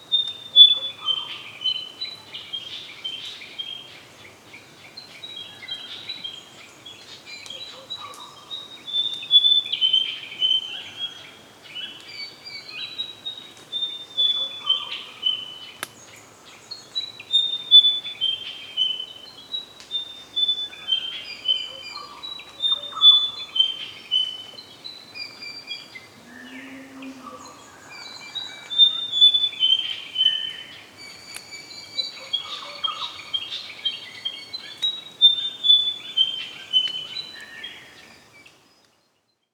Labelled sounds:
Northern Fantail (Rhipidura rufiventris)
- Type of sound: song